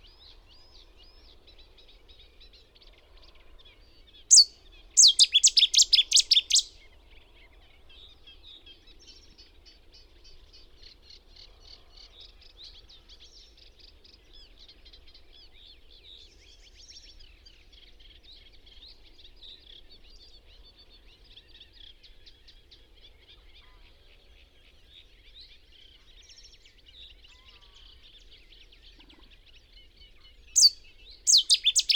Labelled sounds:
Cetti's Warbler (Cettia cetti)
- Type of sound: song